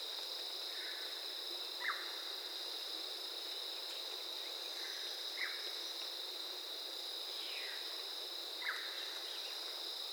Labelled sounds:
Moluccan Cuckoo (Cacomantis aeruginosus)
- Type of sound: song